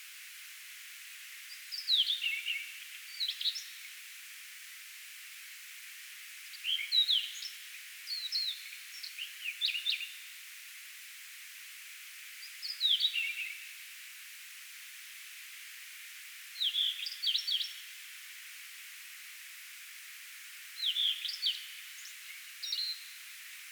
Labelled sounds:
Siberian Rubythroat (Calliope calliope)
- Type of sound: song